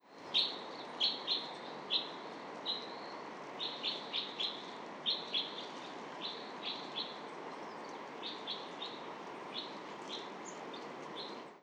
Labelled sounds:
Red Crossbill (Loxia curvirostra)
- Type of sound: flight call
- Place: Tavasten, Umeå Municipality, Västerbottens län, Sweden
- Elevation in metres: 10
- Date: 2021-10-28 11:00